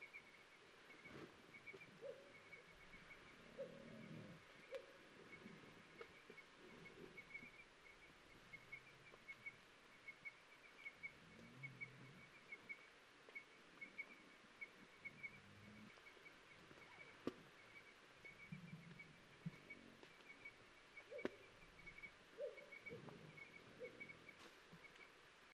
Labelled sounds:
Mottled Owl (Strix virgata)
- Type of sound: call